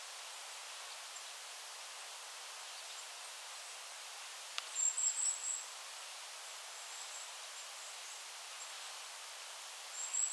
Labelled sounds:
Goldcrest (Regulus regulus)